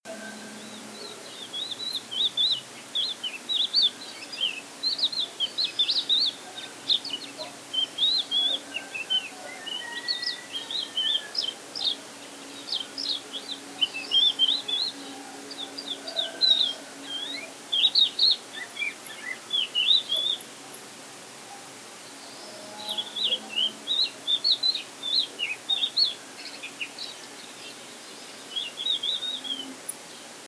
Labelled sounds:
Thekla's Lark (Galerida theklae)
- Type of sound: song
- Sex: male
- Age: adult
- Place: Tierra de Barros (near Hornachos), Badajoz, Extremadura, Spain
- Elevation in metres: 550
- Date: 2020-03-29 07:30
- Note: High-pass 1000hz Normalized -6db Sound-trapped